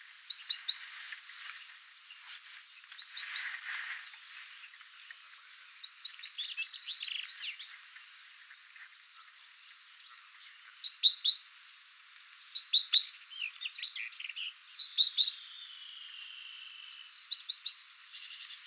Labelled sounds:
Great Tit (Parus major)
- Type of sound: call
- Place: Selengisk, 4.5km west at River bend along road M55, towards Ulan-Ude, Russian Federation
- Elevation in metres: 470
- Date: 2018-06-03 06:37